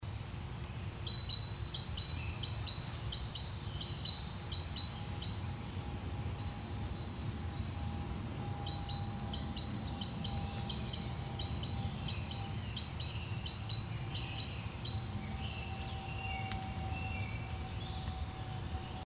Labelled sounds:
Great Tit (Parus major)
- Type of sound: song
- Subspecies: major
- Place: Raadvaddam, Denmark
- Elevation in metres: 33
- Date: 2011-04-03 14:15